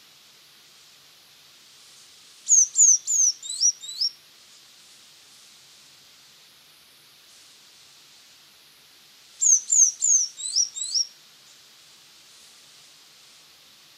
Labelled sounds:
Chestnut-headed Tanager (Thlypopsis pyrrhocoma)